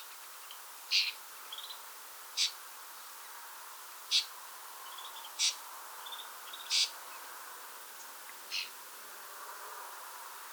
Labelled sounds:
Snow Bunting (Plectrophenax nivalis)